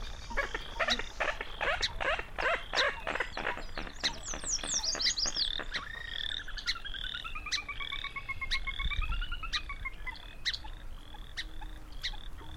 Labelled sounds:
American Coot (Fulica americana)
- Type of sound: call
- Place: Heritage Marsh, Foam Lake, Saskatchewan, Canada
- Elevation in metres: 550
- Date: 2014-05-22 16:36